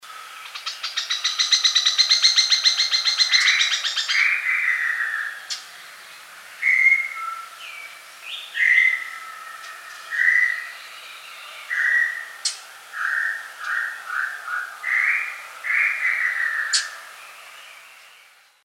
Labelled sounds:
Tataupa Tinamou (Crypturellus tataupa)
- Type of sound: Song
- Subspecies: tataupa
- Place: Serra da Cantareira State Park. São Paulo, Brazil
- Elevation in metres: 900
- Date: 2000-09-28 06:17
- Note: Núcleo Pedra Grande. Montane forest